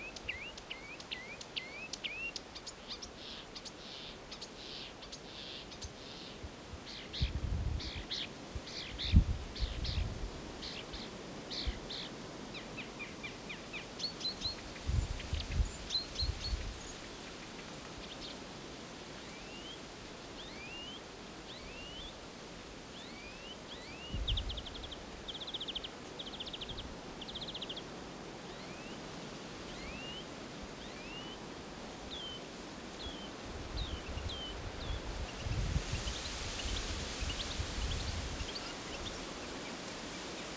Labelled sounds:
Marsh Warbler (Acrocephalus palustris)
- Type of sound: song